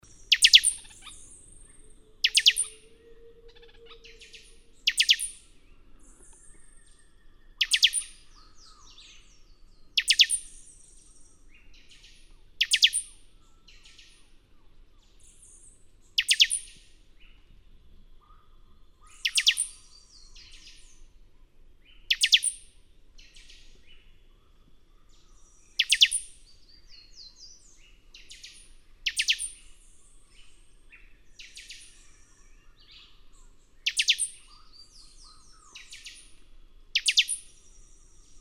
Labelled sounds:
Buffy-fronted Seedeater (Sporophila frontalis)
- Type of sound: song
- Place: Parque Estadual Intervales. Barra Grande, Brazil
- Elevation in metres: 900
- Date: 2003-10-30 08:02
- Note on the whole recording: montane forest - feeding in bamboo, 6-7 m up